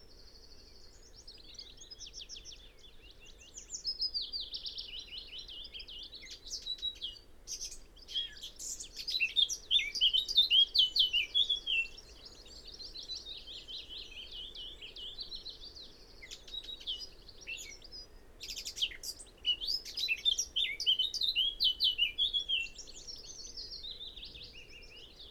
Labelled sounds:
Eurasian Blackcap (Sylvia atricapilla)
- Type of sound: song